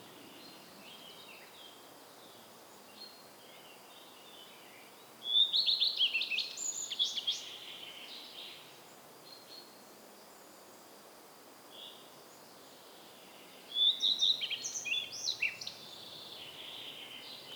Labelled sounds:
Common Redstart (Phoenicurus phoenicurus)
- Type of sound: song